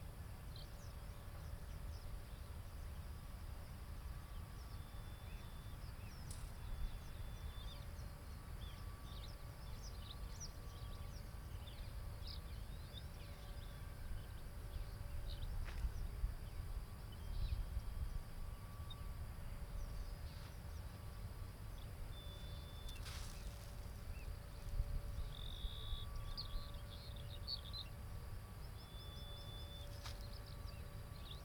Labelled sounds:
Ashy-crowned Sparrow-Lark (Eremopterix griseus)